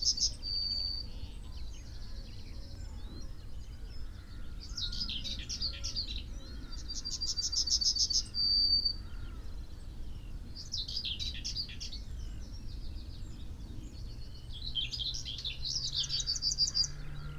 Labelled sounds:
Common Whitethroat (Curruca communis)
- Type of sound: song